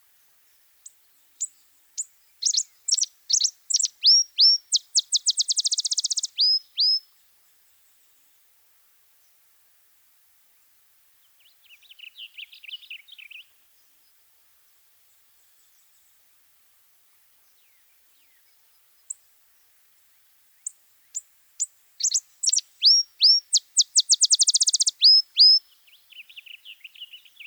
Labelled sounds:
Botteri's Sparrow (Peucaea botterii)